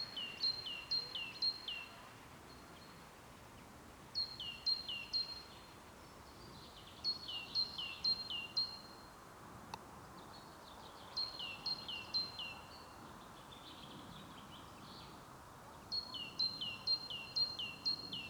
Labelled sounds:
Great Tit (Parus major)
- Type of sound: song